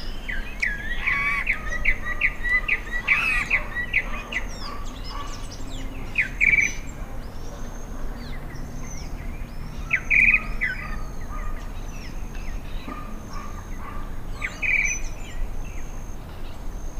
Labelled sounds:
Tropical Mockingbird (Mimus gilvus)
- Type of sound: song